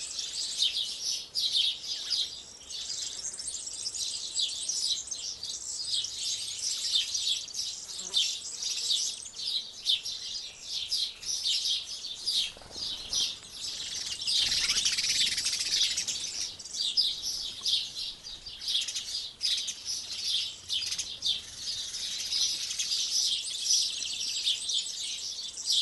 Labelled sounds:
House Sparrow (Passer domesticus)